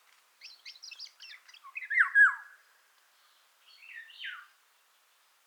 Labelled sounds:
Eurasian Golden Oriole (Oriolus oriolus)
- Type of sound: call, song
- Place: Kampinos NP, mazowieckie, Poland
- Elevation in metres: 70
- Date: 2020-07-13 19:15